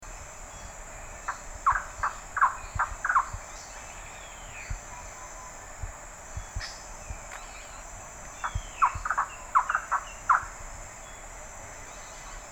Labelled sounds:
Manu Antbird (Cercomacra manu)
- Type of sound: song
- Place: Villa Carmen Research Station, Provincia de Paucartambo, Cuzco, Peru
- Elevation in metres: 500
- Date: 2014-11-22 08:30